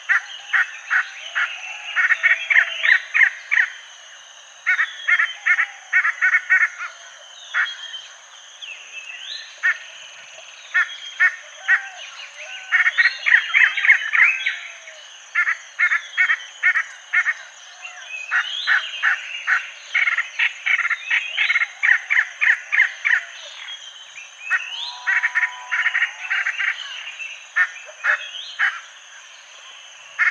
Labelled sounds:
Yellow-bellied Greenbul (Chlorocichla flaviventris)
- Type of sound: dawn song